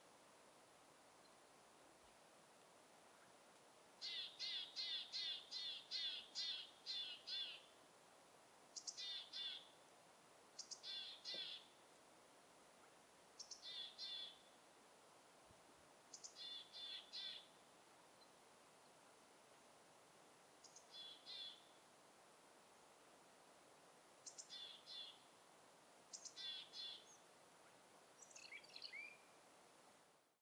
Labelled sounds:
Grey-headed Chickadee (Poecile cinctus)
- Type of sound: call